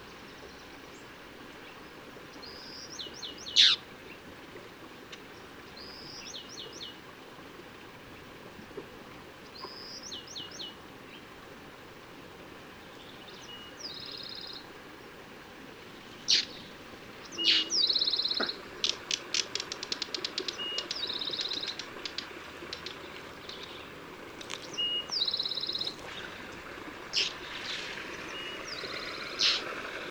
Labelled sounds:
Green Kingfisher (Chloroceryle americana)
- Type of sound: call
- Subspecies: hachisukai
- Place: San Bernardino National Wildlife Refuge, Cochise County, Arizona, United States
- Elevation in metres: 1100
- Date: 2016-03-16 10:11